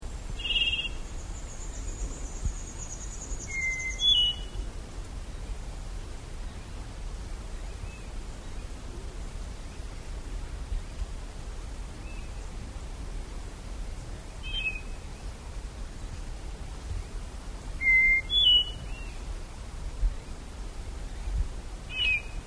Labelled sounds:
Plumbeous Tyrant (Knipolegus cabanisi)
- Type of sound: song
- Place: Río Achirales, Tariquia, Tarija, Bolivia
- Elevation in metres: 1730
- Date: 1992-10-04 17:40
- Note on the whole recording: At 23, 54, 103, and 157 seconds. A cow in the background